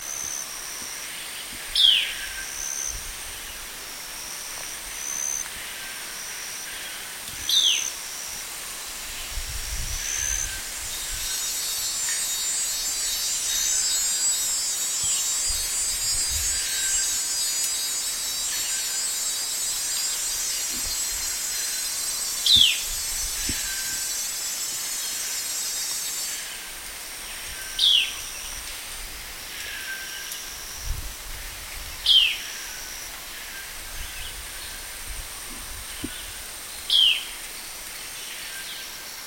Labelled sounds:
Euler's Flycatcher (Lathrotriccus euleri)
- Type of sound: call
- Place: Kourou, piste de la Montagne Plomb, French Guiana
- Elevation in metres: 10
- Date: 2018-10-14 09:30
- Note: Bird not seen, primary forest. Not 100% sure but XC441334 and XC430833 are almost perfect matches